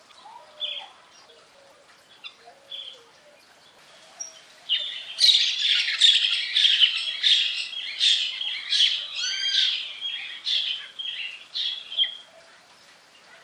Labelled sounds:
Boat-billed Flycatcher (Megarynchus pitangua)
- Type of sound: call, song
- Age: adult
- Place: Reserva do Setor Sítio de Recreio Caraíbas-Goiânia, Goiás, Brazil
- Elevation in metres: 750
- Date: 2022-08-14 8:53